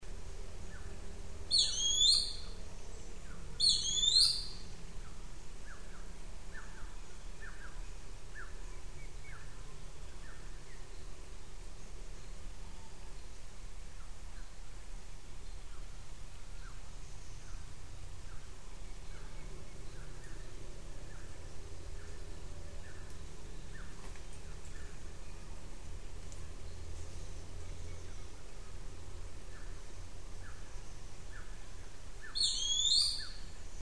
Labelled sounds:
Crested Goshawk (Accipiter trivirgatus)
- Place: Taiwan, Nantou County, Taiwan Province
- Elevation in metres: 1200
- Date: 2021-02-25 06:21